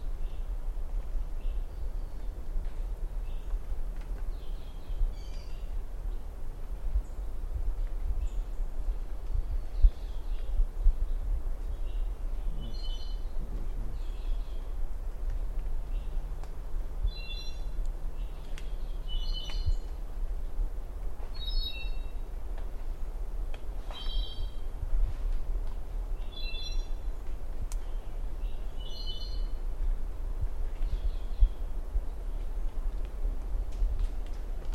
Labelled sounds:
Andean Solitaire (Myadestes ralloides)
- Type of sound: song